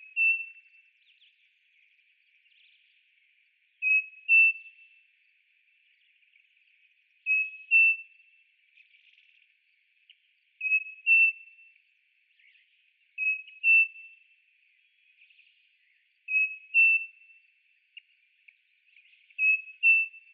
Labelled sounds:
Striped Cuckoo (Tapera naevia)
- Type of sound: song